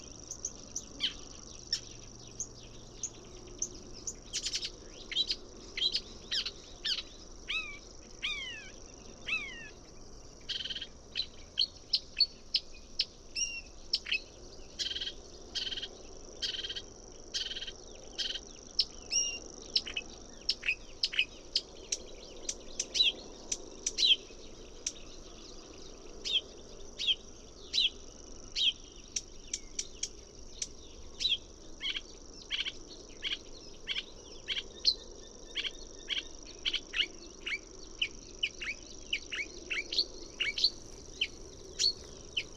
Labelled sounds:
Marsh Warbler (Acrocephalus palustris)